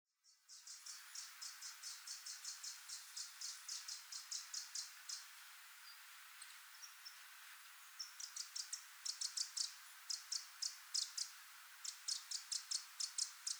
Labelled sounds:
Manipur Fulvetta (Fulvetta manipurensis)
- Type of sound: call
- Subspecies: manipurensis
- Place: Wu Wei Temple, Dali, Yunnan, China
- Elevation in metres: 2300
- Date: 2021-07-19 17:55